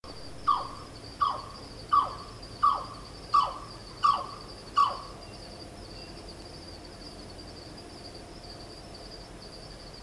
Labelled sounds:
Blue-winged Kookaburra (Dacelo leachii)
- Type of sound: call, dawn song
- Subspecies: leachii
- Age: adult
- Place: Lockhart River Airport (near Lockhart), Cook Shire, Queensland, Australia
- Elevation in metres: 30
- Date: 2021-01-08 05:30
- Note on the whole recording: Dawn calls, given each morning of our stay as dawn broke